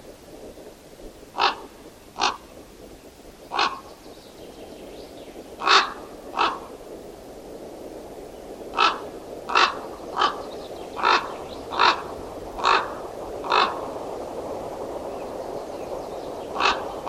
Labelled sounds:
Northern Raven (Corvus corax)
- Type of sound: call